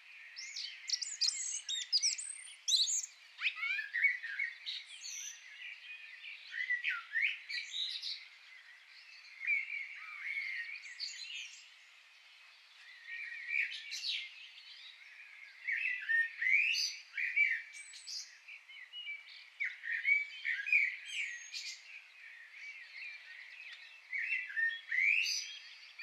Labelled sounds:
Common Blackbird (Turdus merula)